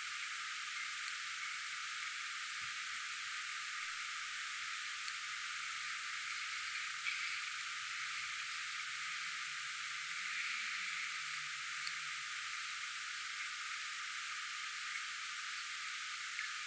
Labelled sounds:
Poecilimon pulcher
- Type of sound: calling song